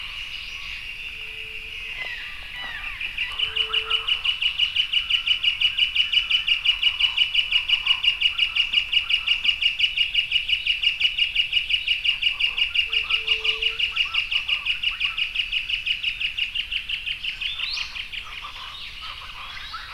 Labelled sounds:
Tawny-winged Woodcreeper (Dendrocincla anabatina)
- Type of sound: song
- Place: Raudales road, Chiapas, Mexico
- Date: 2003-04-14 07:45
- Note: ID certainty 100%. (Archiv. tape 167 side A track 2 seq. B)